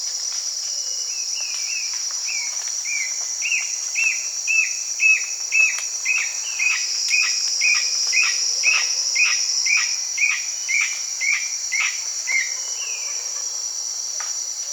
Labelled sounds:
Brown Nunlet (Nonnula brunnea)
- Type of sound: song
- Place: Sani Lodge, Sucumbíos, Ecuador
- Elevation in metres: 240
- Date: 2019-05-18 07:30
- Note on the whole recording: agitated song after playback